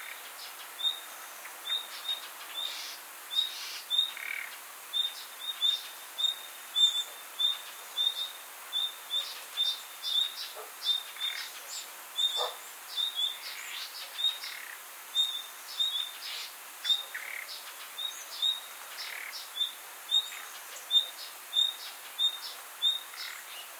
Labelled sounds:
Common Nightingale (Luscinia megarhynchos)
- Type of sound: call